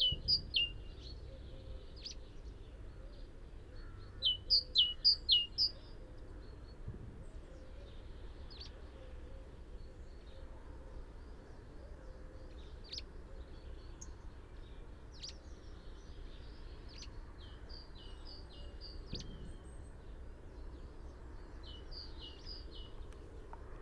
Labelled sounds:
Great Tit (Parus major)
- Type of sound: call